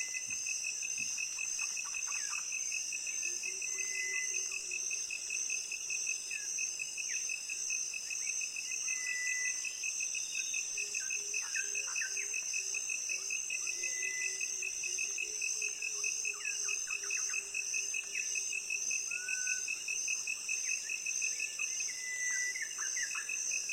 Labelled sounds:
Brown Illadopsis (Illadopsis fulvescens)
- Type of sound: song